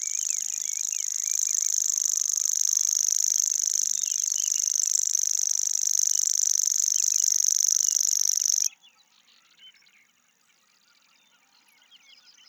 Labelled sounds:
Common Grasshopper Warbler (Locustella naevia)
- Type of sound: song